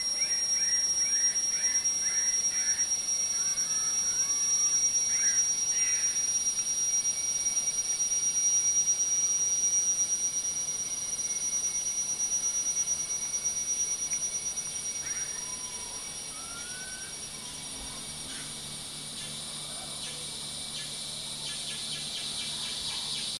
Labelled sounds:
Bornean Bristlehead (Pityriasis gymnocephala)
- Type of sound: call